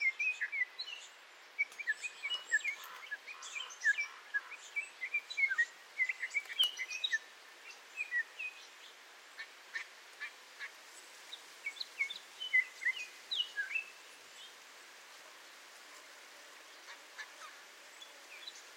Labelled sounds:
Scott's Oriole (Icterus parisorum)
- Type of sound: subsong